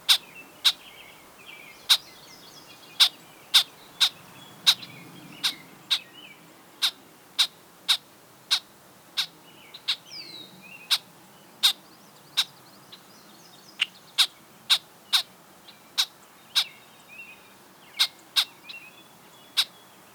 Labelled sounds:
Red-winged Blackbird (Agelaius phoeniceus)